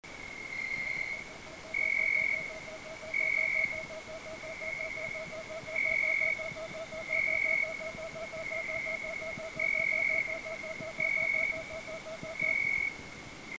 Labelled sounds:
Cloud-forest Screech Owl (Megascops marshalli)
- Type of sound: song
- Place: Apa Apa forest, ridgetop, Bolivia
- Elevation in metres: 2400
- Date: 2011-12-20